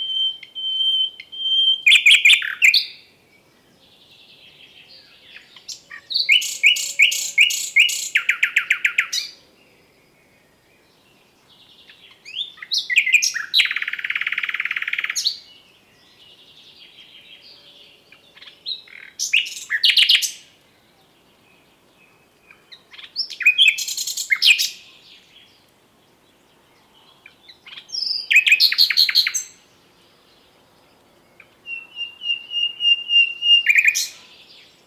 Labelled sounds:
Common Nightingale (Luscinia megarhynchos)
- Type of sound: song